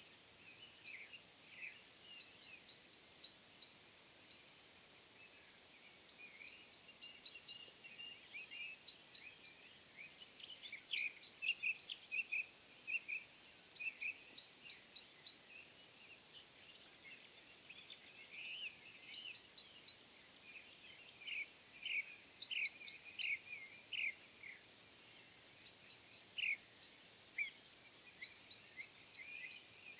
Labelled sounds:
Common Grasshopper Warbler (Locustella naevia)
- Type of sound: song